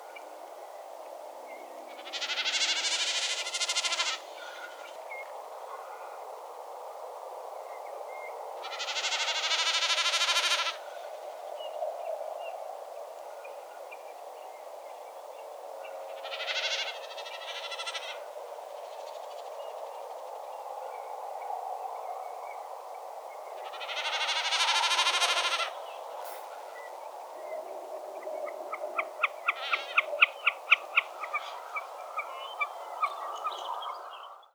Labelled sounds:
Common Snipe (Gallinago gallinago)
- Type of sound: song
- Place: Degernäs, Umeå, Västerbottens län, Sweden
- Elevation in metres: 10
- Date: 2016-07-05 21:30